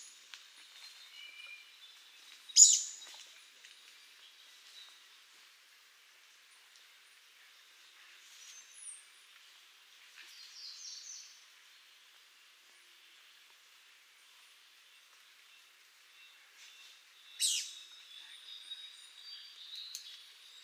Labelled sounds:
Scaly-throated Foliage-gleaner (Anabacerthia variegaticeps)
- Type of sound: call